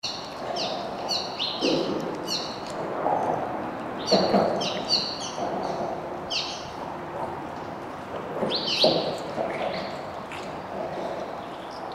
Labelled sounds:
Cave Swallow (Petrochelidon fulva)
- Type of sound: call, song
- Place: SW 216th Bridge, Miami, Miami-Dade, Florida, United States
- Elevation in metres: 0
- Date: 2013-04-11 15:30
- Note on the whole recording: Several birds underneath the bridge here. Filtered for car noise